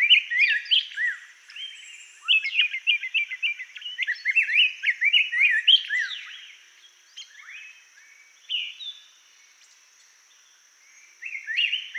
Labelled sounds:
Yellow Grosbeak (Pheucticus chrysopeplus)
- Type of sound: song